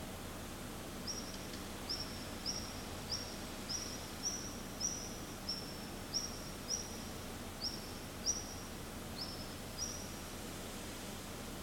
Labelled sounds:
Black Redstart (Phoenicurus ochruros)
- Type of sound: nocturnal flight call
- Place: Cuenca de Pamplona (near Egüés), Navarra, Navarra, Spain
- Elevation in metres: 460
- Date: 2020-04-13 06:00